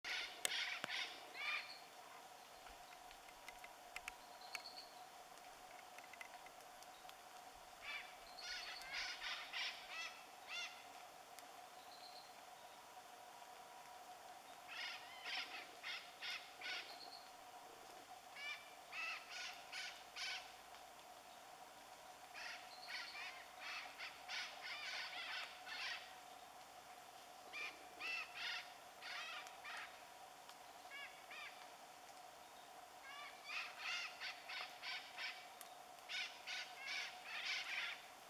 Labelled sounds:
Yellow-eared Parrot (Ognorhynchus icterotis)
- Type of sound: song
- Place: Murillo, Tolima, Colombia
- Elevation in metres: 3000
- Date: 2013-09-11 13:30
- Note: Group of 30 individuals foraging, just vocalized 7 specimens, who were in the most highest perches